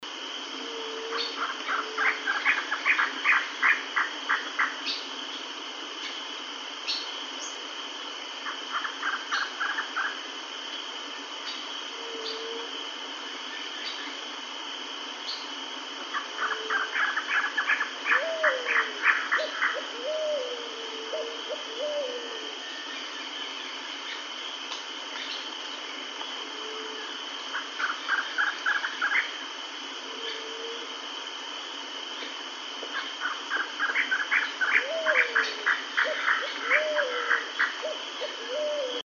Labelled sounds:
Bananal Antbird (Cercomacra ferdinandi)
- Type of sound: song
- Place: Ilha de Barreira Branca e arredores, rio Araguaia, Aragominas, Tocantins, Brazil
- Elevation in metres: 140
- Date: 2014-08-18 17:00